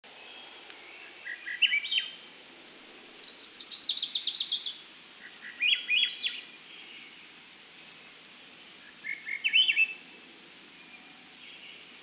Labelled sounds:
Wilson's Warbler (Cardellina pusilla)
- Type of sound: song
- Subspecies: pileolata
- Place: Kincaid Park, Anchorage, Alaska, United States
- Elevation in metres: 70
- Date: 2015-05-27 10:15